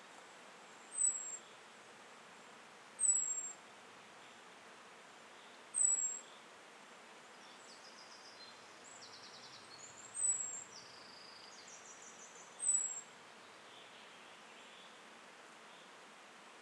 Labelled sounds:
European Robin (Erithacus rubecula)
- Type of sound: alarm call